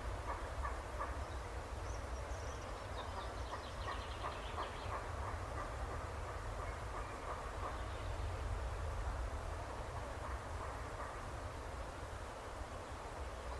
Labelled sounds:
Spanish Imperial Eagle (Aquila adalberti)
- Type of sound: flight call
- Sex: female, male
- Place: adamuz, córdoba, andalucía, Spain
- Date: 2017-06-01
- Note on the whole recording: grabado en monte mediterráneo cerca de un comedero para buitres y otras rapaces